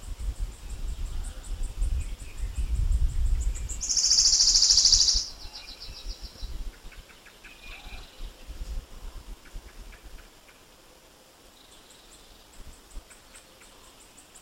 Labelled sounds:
Wood Warbler (Phylloscopus sibilatrix)